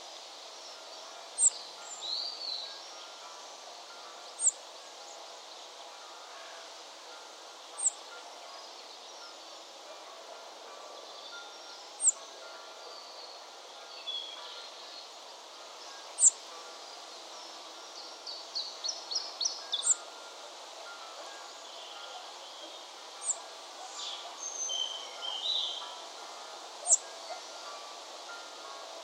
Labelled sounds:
Rock Bunting (Emberiza cia)
- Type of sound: call